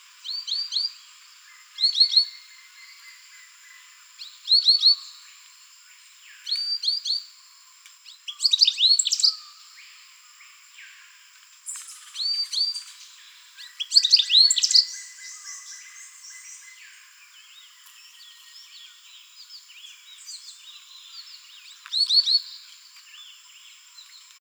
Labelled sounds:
Plumbeous Euphonia (Euphonia plumbea)